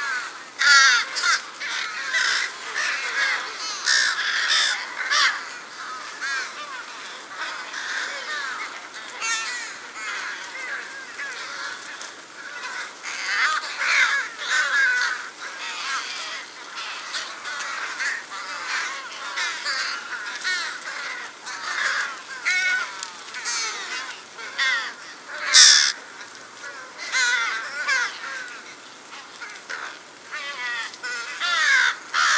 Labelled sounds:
American Crow (Corvus brachyrhynchos)
- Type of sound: call